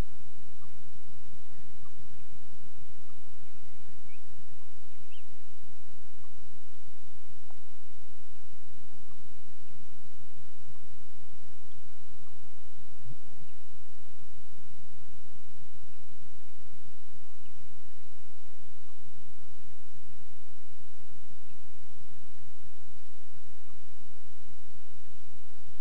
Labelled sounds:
Little Ringed Plover (Charadrius dubius)
- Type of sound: nocturnal flight call